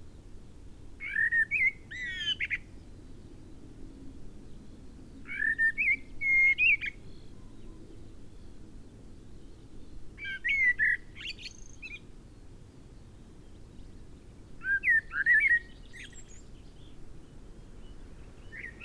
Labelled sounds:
Common Blackbird (Turdus merula)
- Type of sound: song